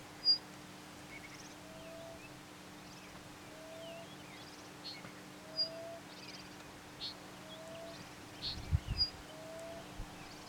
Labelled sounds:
Fan-tailed Grassbird (Catriscus brevirostris)
- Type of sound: song